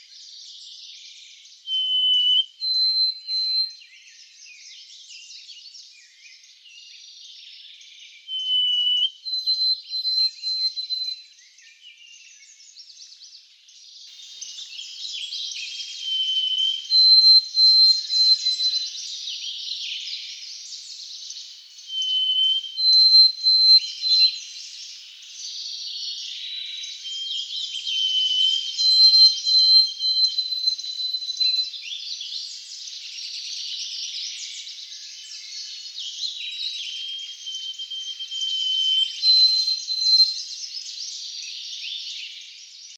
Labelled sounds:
White-throated Sparrow (Zonotrichia albicollis)
- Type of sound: song